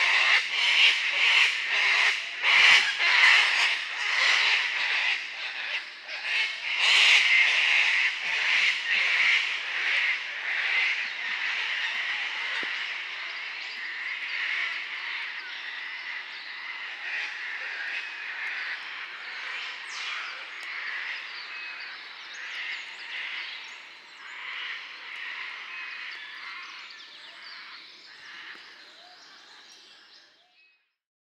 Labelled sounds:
Sulphur-crested Cockatoo (Cacatua galerita)
- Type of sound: call